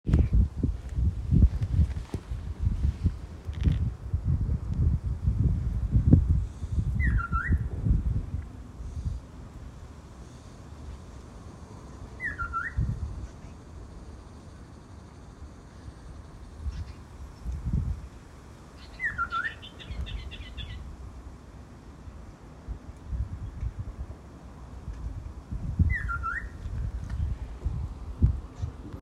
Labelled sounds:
Streak-breasted Scimitar Babbler (Pomatorhinus ruficollis)
- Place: Hong Kong, Central And Western District, Hong Kong Island, China
- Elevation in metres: 260
- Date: 2022-04-07 12:30
- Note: hide inside the shrub